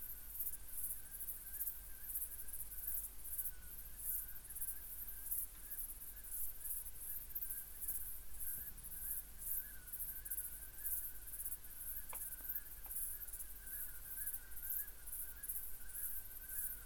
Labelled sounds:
Common Scoter (Melanitta nigra)
- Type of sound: nocturnal flight call